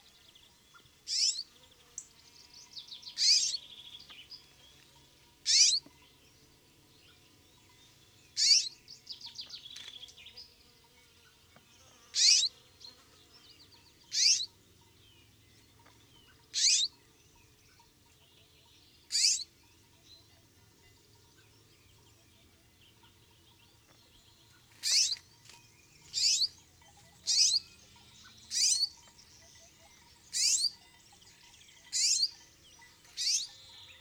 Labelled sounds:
European Serin (Serinus serinus)
- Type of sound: call
- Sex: female
- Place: Arrondissement de Prades (near Arboussols), Pyrénées-Orientales, Occitanie, France
- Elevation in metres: 600
- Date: 2021-03-28 09:05